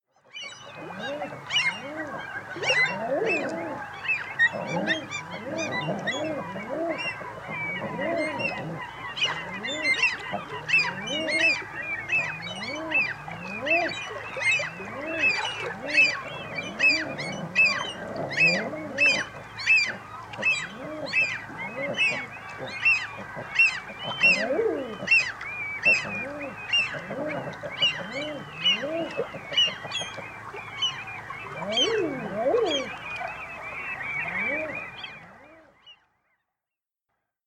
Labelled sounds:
Common Eider (Somateria mollissima)
- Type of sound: call, song
- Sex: female, male
- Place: Lövöbådan, Västerbottens län, Sweden
- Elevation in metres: 0
- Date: 2020-04-22 06:00